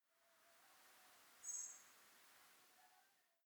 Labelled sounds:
Common Blackbird (Turdus merula)
- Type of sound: flight call, nocturnal flight call
- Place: Tarnos, Landes, Nouvelle-Aquitaine, France
- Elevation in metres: 40
- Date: 2018-10-23 03:00